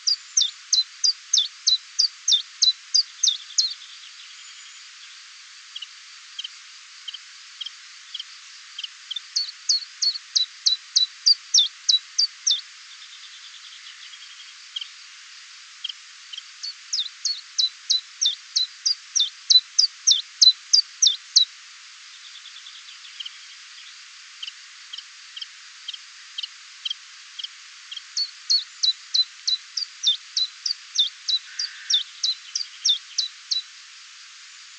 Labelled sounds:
Common Chiffchaff (Phylloscopus collybita)
- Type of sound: song